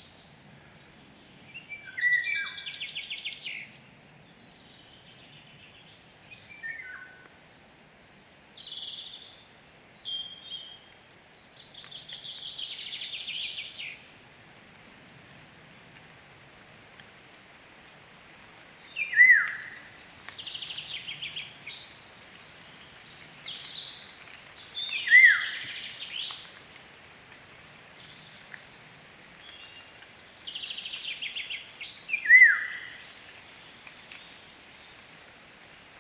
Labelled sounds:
Eurasian Golden Oriole (Oriolus oriolus)
- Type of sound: song